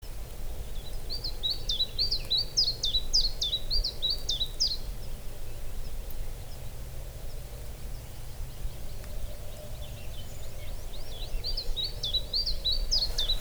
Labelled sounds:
Common Chiffchaff (Phylloscopus collybita)
- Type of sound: song
- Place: Abzelilovskiy rayon, Respublika Bashkortostan, Russian Federation
- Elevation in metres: 500
- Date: 2016-05-06 04:00
- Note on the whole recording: Phylloscopus tristis x collybita abietinus: hybrid song